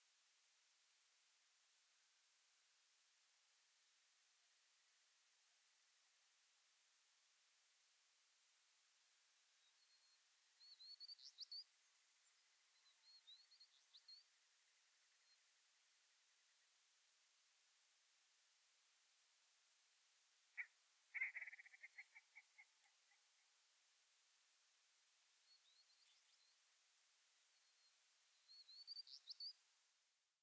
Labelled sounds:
Smith's Longspur (Calcarius pictus)
- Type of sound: song